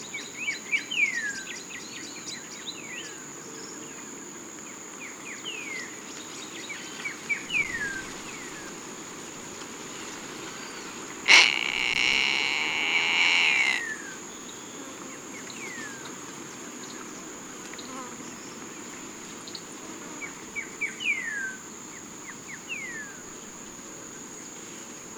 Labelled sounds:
Black-collared Hawk (Busarellus nigricollis)
- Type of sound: call